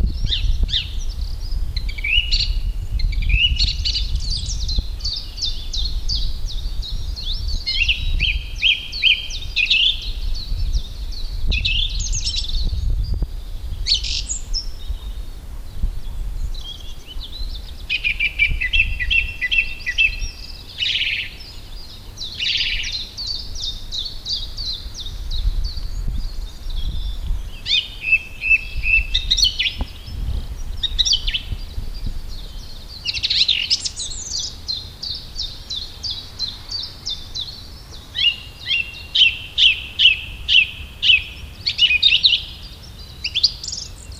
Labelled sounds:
Song Thrush (Turdus philomelos)
- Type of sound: song